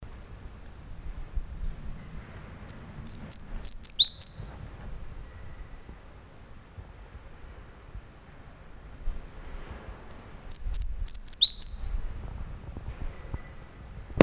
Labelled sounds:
Taiwan Cupwing (Pnoepyga formosana)
- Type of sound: song
- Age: adult
- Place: Da-Sueh Shan, Taichung, Taiwan
- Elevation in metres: 1300
- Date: 2023-12-08 11:00